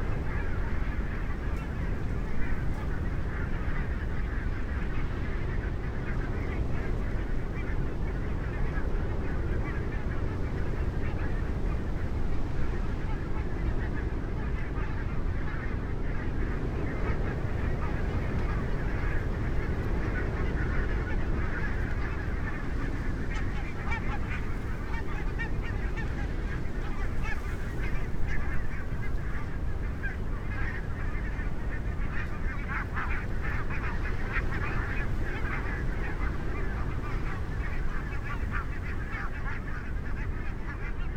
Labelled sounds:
Barnacle Goose (Branta leucopsis)